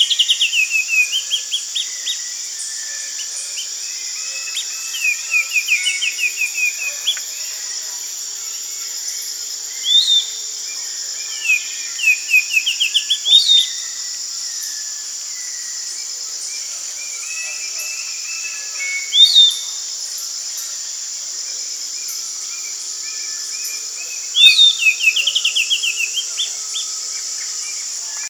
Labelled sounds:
Black-capped Becard (Pachyramphus marginatus)
- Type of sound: song